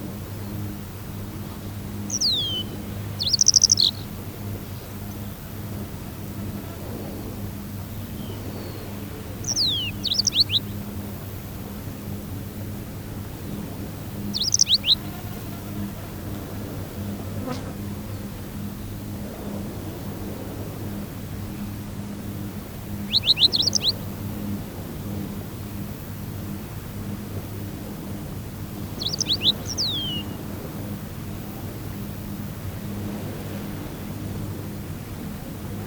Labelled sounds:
Eurasian Skylark (Alauda arvensis)